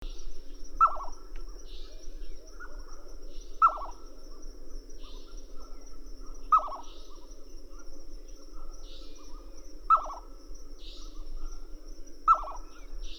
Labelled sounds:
Jerdon's Nightjar (Caprimulgus atripennis)
- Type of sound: flight call
- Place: Succorro plateau, North Goa, Goa, India
- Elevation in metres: 20
- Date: 2009-02-07 06:10